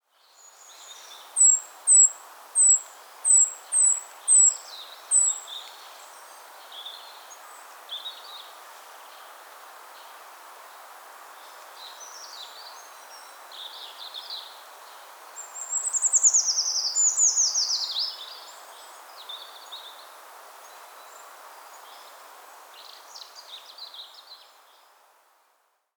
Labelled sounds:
Eurasian Treecreeper (Certhia familiaris)
- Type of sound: call, song
- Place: Vartiokylänlahti, Helsinki, Uusimaa, Finland
- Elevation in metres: 10
- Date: 2021-04-02 08:50
- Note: A single bird calling and singing